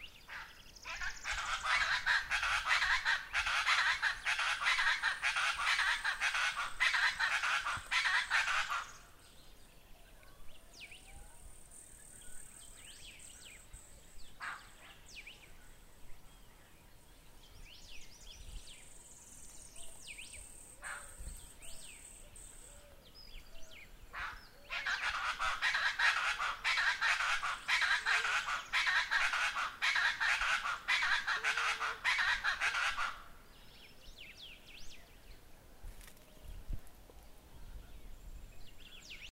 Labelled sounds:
Chaco Chachalaca (Ortalis canicollis)
- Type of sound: song